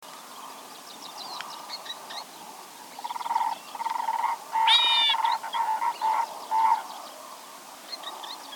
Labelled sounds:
Blue Crane (Grus paradisea)
- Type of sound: call
- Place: Benfontijn Gamereserve, Lejweleputswa, Free State, South Africa
- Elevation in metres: 1200
- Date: 2013-02-04